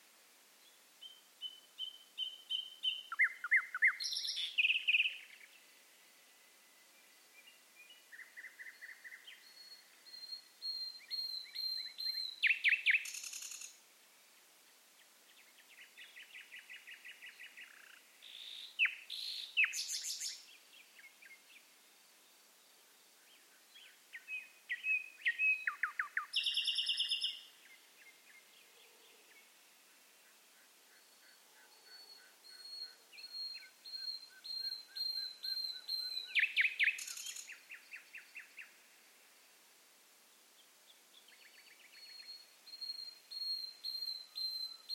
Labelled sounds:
Common Nightingale (Luscinia megarhynchos)
- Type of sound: song